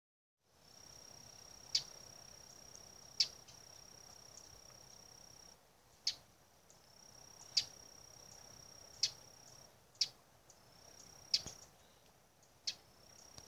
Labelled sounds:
Bahama Yellowthroat (Geothlypis rostrata)
- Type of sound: call
- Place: Abandoned Restaurant, Bahamas
- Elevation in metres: 10
- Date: 2014-12-07 17:30
- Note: Response to its song